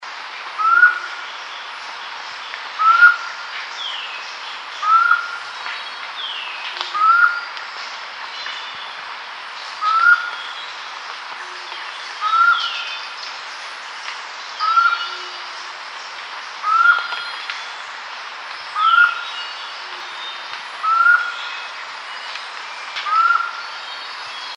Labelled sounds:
White-faced Nunbird (Hapaloptila castanea)
- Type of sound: song
- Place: Tandayapa Bird Lodge, Tandayapa Valley, Pichincha, Ecuador
- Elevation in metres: 1800
- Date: 2005-12-10 08:00
- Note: Typical song. Photo of the same bird: